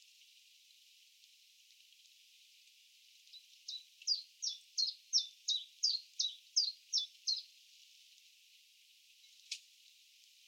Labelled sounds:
Common Chiffchaff (Phylloscopus collybita)
- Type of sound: song
- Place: GREIPSTAD, TROMSØ, Norway
- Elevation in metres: 45
- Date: 2017-05-06 06:00
- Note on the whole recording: Zoom H5, Telinga stereo mic